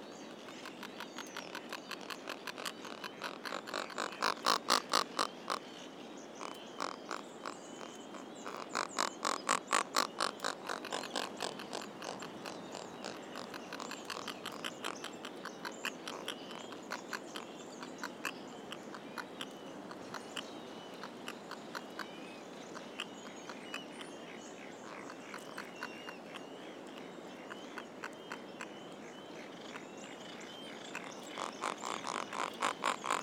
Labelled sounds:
Brown Noddy (Anous stolidus)
- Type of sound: call